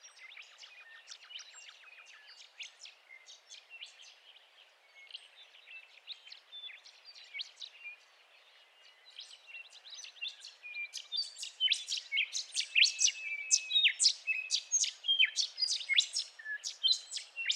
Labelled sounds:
Rufous Songlark (Cincloramphus mathewsi)
- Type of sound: song